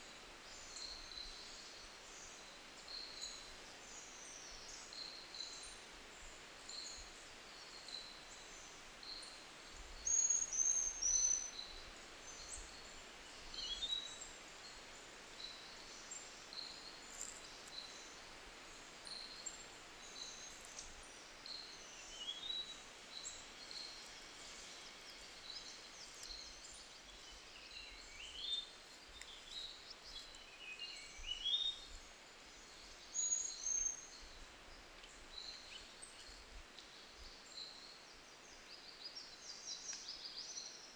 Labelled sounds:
White-tailed Tyrannulet (Mecocerculus poecilocercus)